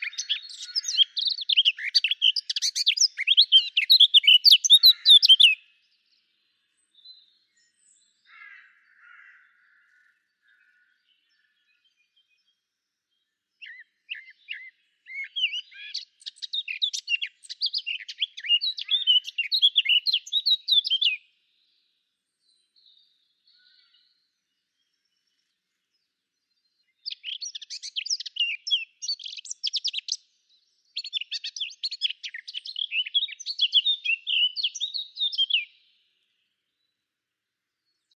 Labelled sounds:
Eurasian Blackcap (Sylvia atricapilla)
- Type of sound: song